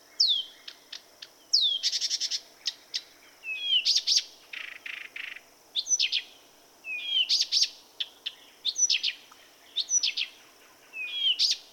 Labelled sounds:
Blyth's Reed Warbler (Acrocephalus dumetorum)